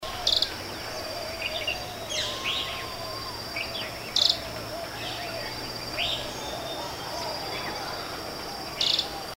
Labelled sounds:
Little Pied Flycatcher (Ficedula westermanni)
- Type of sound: call
- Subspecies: australorientis
- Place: Tea plantation, Golaghat, Assam, India
- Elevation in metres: 80
- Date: 2012-11-25 07:00
- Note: In open forest, tea bush and bamboo calling as it moved through the canopy